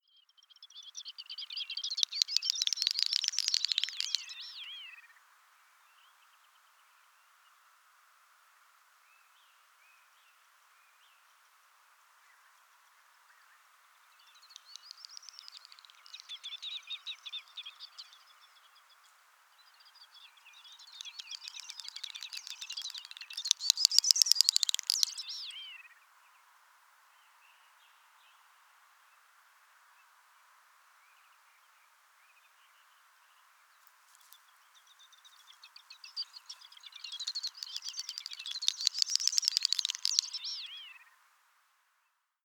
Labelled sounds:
Great Snipe (Gallinago media)
- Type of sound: song
- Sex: male
- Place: Levanger, Nord-Trøndelag, Norway
- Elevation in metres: 420
- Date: 2016-05-31 00:30
- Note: displaying birds on lek site